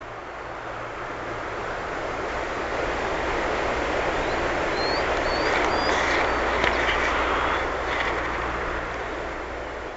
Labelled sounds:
Ochre-browed Thistletail (Asthenes coryi)
- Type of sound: song
- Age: adult
- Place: Rangel, Mérida, Venezuela
- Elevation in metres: 3300
- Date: 2011-03-11 07:00